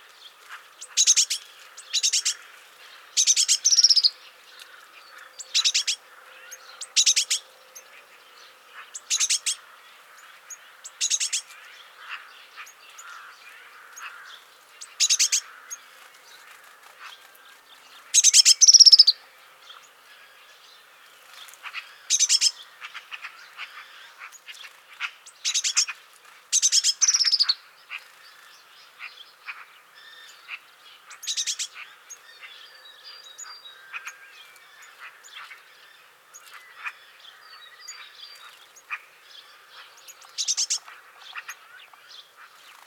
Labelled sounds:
Azure Tit (Cyanistes cyanus)
- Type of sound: call